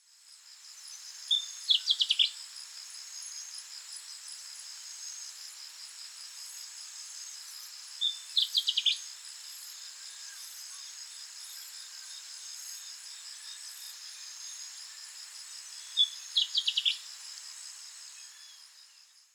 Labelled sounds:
Pale-footed Bush Warbler (Urosphena pallidipes)
- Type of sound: song
- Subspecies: laurentei
- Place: Phou Khoun, Luang Prabang, Laos
- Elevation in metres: 1400
- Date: 2022-10-07 17:30